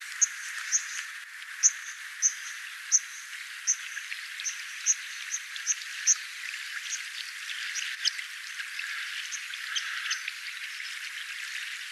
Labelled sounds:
White-throated Dipper (Cinclus cinclus)
- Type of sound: flight call
- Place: Augsburg, Lech km 47, 0--km 50, 4, Germany
- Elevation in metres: 500
- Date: 2014-09-30 08:00
- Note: at riverside of 'Lech'